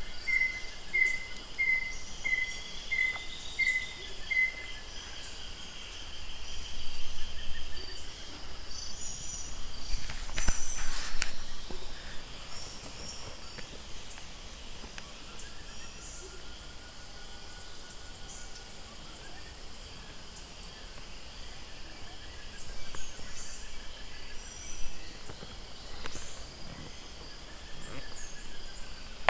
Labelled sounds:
Snowcap (Microchera albocoronata)
- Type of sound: call